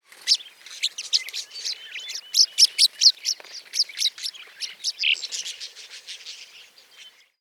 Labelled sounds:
Australian Pipit (Anthus australis)
- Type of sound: call
- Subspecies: australis
- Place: Peery Lake, Paroo Darling NP, New South Wales, Australia
- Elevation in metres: 80
- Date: 2020-08-30 08:30
- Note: Two birds disputing